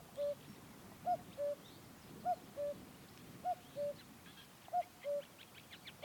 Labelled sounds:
Common Cuckoo (Cuculus canorus)
- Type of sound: song
- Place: Arrondissement de Cherbourg (near Vicq-sur-Mer), Manche, Normandy, France
- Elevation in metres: 0
- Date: 2022-05-03 19:30